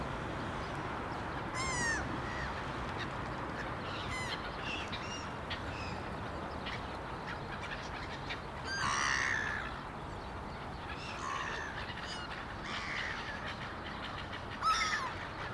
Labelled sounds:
Black-headed Gull (Chroicocephalus ridibundus)
- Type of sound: call
- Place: Wrocław Voivodeship (near Wrocław), Wrocław, Dolnośląskie, Poland
- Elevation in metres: 120
- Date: 2021-02-05 13:55